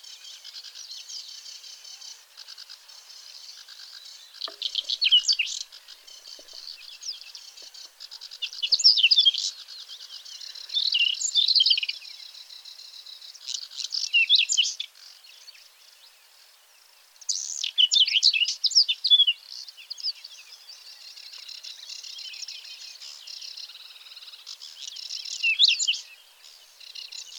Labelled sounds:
Whinchat (Saxicola rubetra)
- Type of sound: song